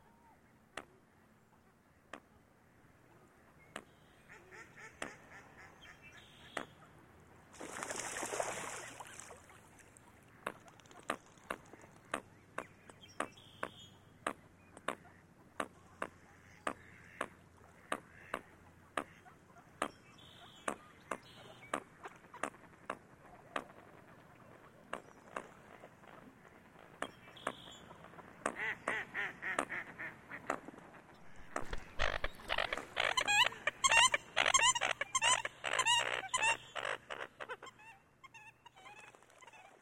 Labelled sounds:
American Coot (Fulica americana)
- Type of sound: call